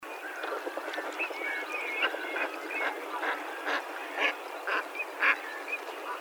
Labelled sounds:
Common Merganser (Mergus merganser)
- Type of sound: flushed female
- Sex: female
- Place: Dividing Creek, NJ, United States
- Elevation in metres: 0
- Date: 2010-03-21